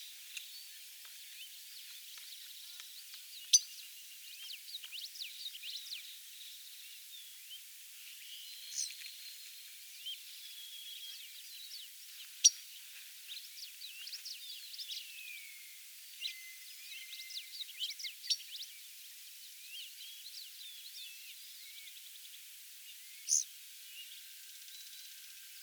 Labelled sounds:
Blue Grosbeak (Passerina caerulea)
- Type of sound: call